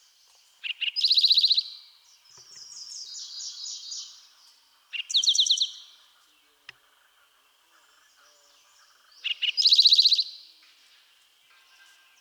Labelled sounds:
Spotted Towhee (Pipilo maculatus)
- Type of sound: song
- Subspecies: oaxacae
- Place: San Juan Bautista Guelache, Oaxaca, Mexico
- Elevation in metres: 2200
- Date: 2022-06-05 07:34